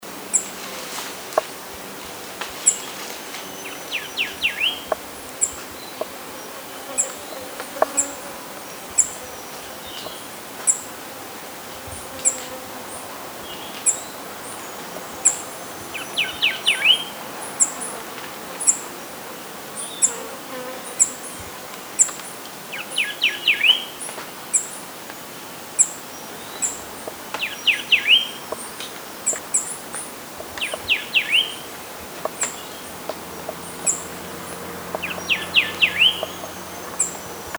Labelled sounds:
Masked Saltator (Saltator cinctus)
- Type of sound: call, song
- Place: Guacamayos Ridge, Napo (near, not on ridge itself), Ecuador
- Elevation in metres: 2350
- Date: 2014-01-26 09:30